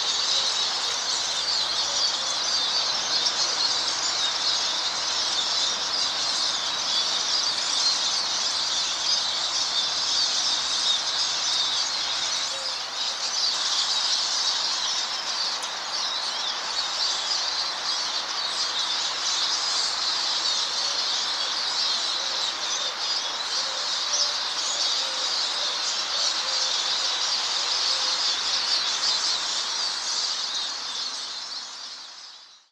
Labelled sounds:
Eurasian Siskin (Spinus spinus)
- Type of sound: call